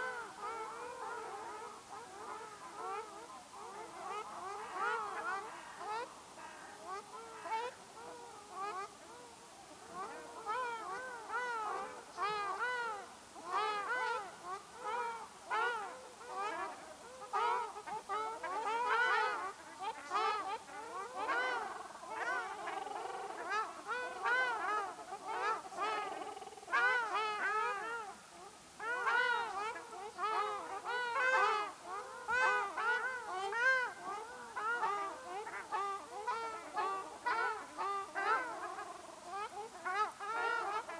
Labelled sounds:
Ruddy Shelduck (Tadorna ferruginea)
- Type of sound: call